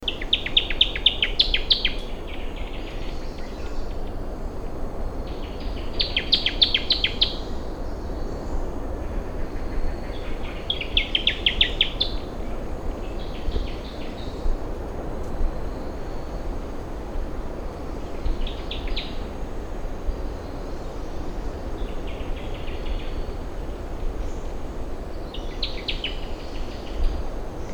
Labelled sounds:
Common Newtonia (Newtonia brunneicauda)
- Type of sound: song
- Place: Bobangira Forest, Madagascar
- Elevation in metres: 3
- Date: 2020-10-28 08:15